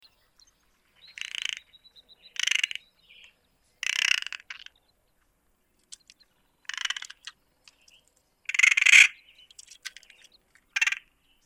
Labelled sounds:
Clark's Nutcracker (Nucifraga columbiana)
- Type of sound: call
- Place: Black Mountain, Conejos Co., Colorado, United States
- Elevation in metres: 3250
- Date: 2012-06-30 07:30
- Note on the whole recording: natural vocalization from a bird that was part of a group of 15-20, feeding on seeding Bristlecone pines. The first part of this cut as the bird was feeding on cones, the second part after it moved to the top of a tree